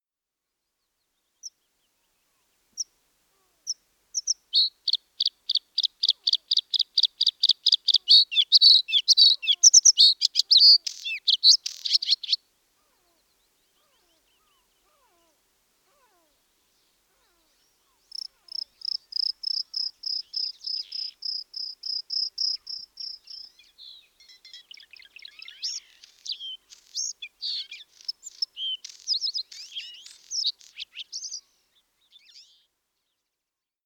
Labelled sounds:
Bluethroat (Luscinia svecica)
- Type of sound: song
- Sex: male
- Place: Træna, Nordland, Norway
- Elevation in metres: 0
- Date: 2015-05-25 07:30